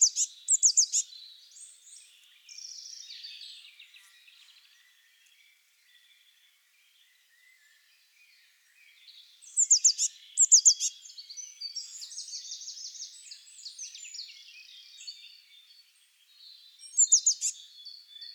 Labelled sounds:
Eurasian Blue Tit (Cyanistes caeruleus)
- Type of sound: call